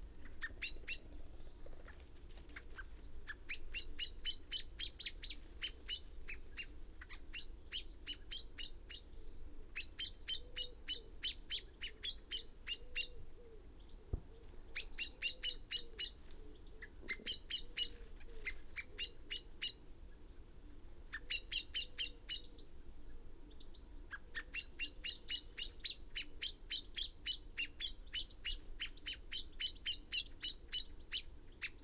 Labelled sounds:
Common Blackbird (Turdus merula)